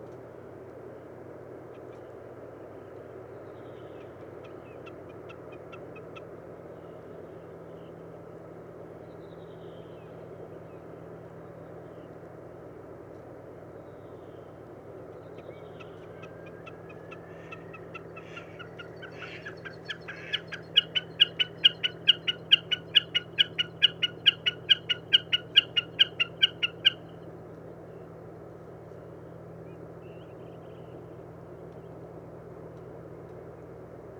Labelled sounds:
Common Snipe (Gallinago gallinago)